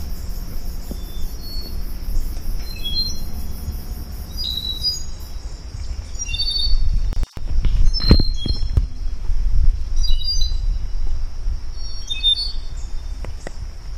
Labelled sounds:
Andean Solitaire (Myadestes ralloides)
- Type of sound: song
- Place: ACP Abra Patricia-Alto Nieva, San Martín, Peru
- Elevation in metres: 1600
- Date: 2006-09-24 11:00